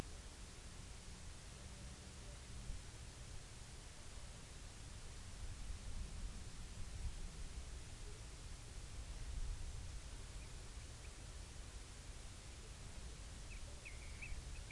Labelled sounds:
Eurasian Dotterel (Charadrius morinellus)
- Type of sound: flight call, nocturnal flight call
- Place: Ripollès (near Valcebollère), Pyrénées-Orientales, Occitanie, France
- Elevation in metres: 2500
- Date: 2021-09-02 21:00
- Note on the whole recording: Stop-over site